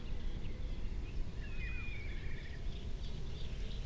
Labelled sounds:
Black Kite (Milvus migrans)
- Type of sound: song
- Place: Arrondissement de Commercy (near Lachaussée), Meuse, Grand Est, France
- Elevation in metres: 220
- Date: 2023-05-13 10:00